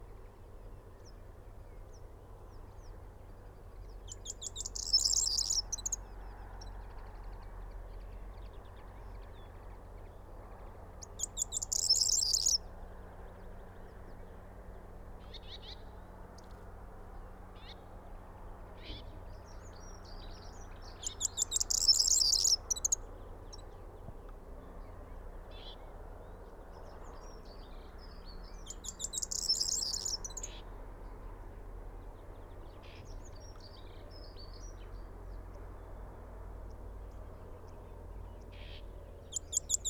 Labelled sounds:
Corn Bunting (Emberiza calandra)